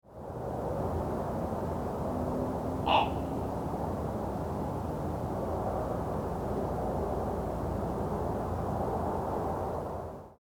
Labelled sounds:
Eurasian Bittern (Botaurus stellaris)
- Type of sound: nocturnal flight call
- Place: Loo, Jõelähtme Parish, Harju maakond, Estonia
- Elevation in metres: 40
- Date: 2022-03-22 22:54